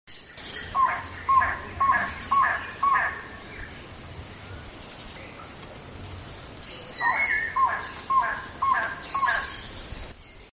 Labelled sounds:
Elegant Trogon (Trogon elegans)
- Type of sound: song
- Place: Cerro Guanacaure, Dept. of Choluteca, Honduras
- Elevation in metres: 850
- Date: 2019-05-05 11:30